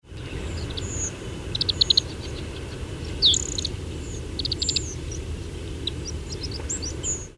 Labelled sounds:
Lapland Longspur (Calcarius lapponicus)
- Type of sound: flight call
- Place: Hønespidsen, Sønderho, Fanø, Denmark
- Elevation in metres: 0
- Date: 2020-10-30 10:00
- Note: On Waddensee beach with Horned Larks